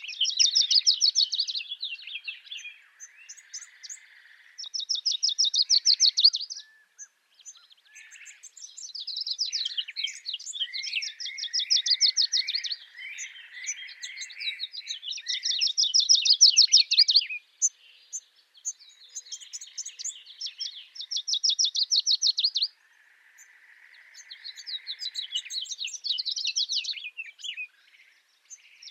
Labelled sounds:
Lucy's Warbler (Leiothlypis luciae)